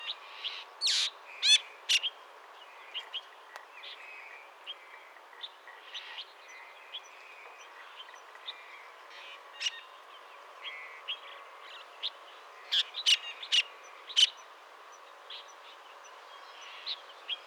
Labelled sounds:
Black Drongo (Dicrurus macrocercus)
- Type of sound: call
- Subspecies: cathoecus
- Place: Tung Lung Chau, off Clearwater Bay peninsula, Hong Kong, China
- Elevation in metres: 160
- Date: 2020-10-07 10:00
- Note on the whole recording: Migrant perched on wire in shrubland. Normalised, 8dB NR, 24dB HP 800Hz